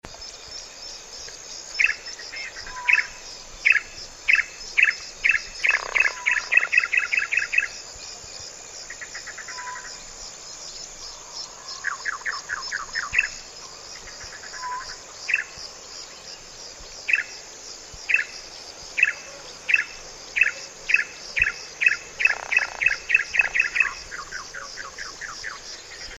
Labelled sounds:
Little Rush Warbler (Bradypterus baboecala)
- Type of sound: song
- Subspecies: msiri
- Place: Mahango Game Park, Namibia
- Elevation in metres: 1000
- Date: 2009-11-21 7:13